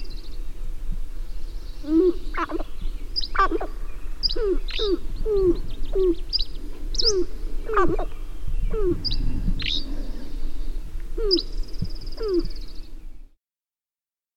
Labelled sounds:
Sharp-tailed Grouse (Tympanuchus phasianellus)
- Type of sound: song